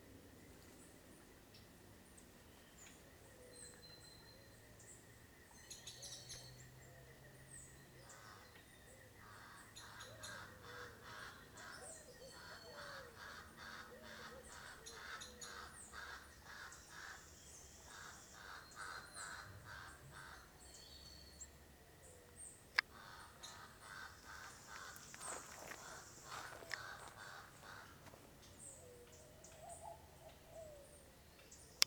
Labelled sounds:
Jamaican Crow (Corvus jamaicensis)
- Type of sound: call